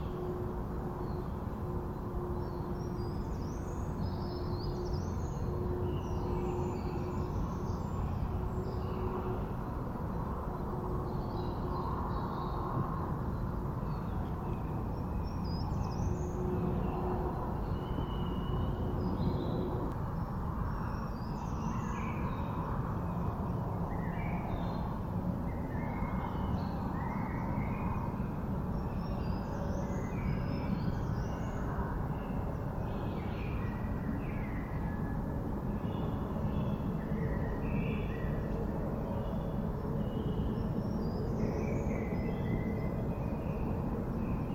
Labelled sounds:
Short-toed Treecreeper (Certhia brachydactyla)
- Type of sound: song
- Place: Region Hannover (near Uetze), Niedersachsen, Germany
- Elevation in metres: 50
- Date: 2021-02-23 07:55